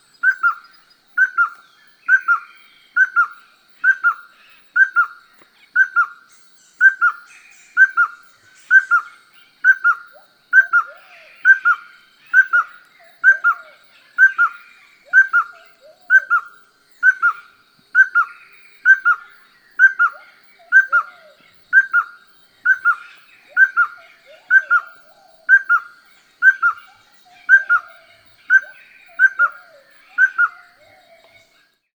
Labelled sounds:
Chestnut-headed Crake (Rufirallus castaneiceps)
- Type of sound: song